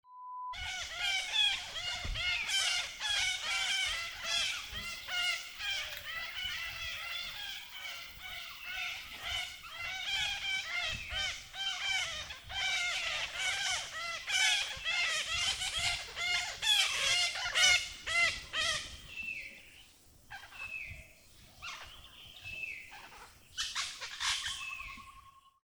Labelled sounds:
Red-breasted Parakeet (Psittacula alexandri)
- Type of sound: call, flight call
- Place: Chunarughat Upazila, Habiganj, Sylhet Division, Bangladesh
- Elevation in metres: 20
- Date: 2016-05-30 06:30